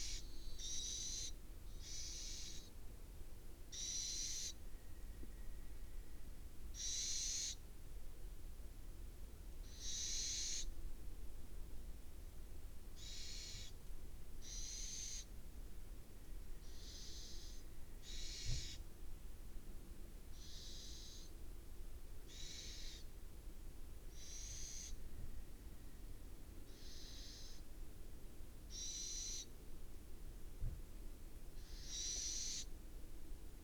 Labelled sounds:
Little Owl (Athene noctua)
- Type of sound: call